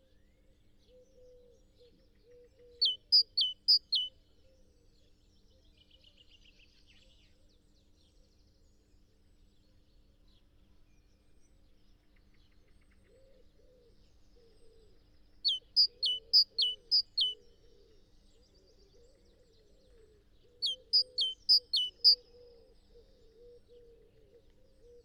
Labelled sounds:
Great Tit (Parus major)
- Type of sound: song